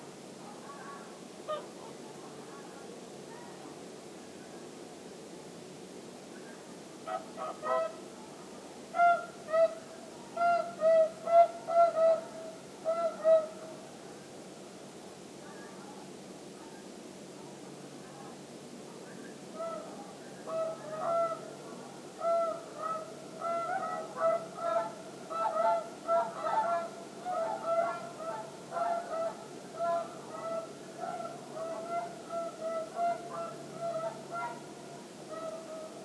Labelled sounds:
Whooper Swan (Cygnus cygnus)
- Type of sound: call, flight call, nocturnal flight call
- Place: Knott End-on-Sea, Fylde, Lancashire, England, United Kingdom
- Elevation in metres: 0
- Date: 2017-10-30 00:18